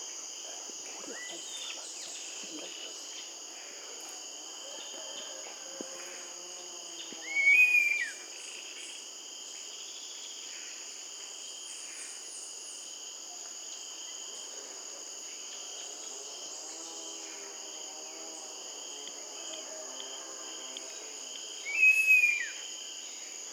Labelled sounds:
Scaled Fruiteater (Ampelioides tschudii)
- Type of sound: song